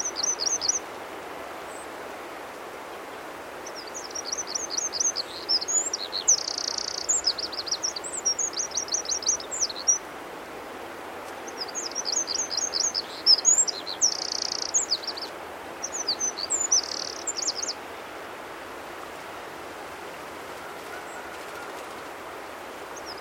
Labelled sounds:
Eurasian Wren (Troglodytes troglodytes)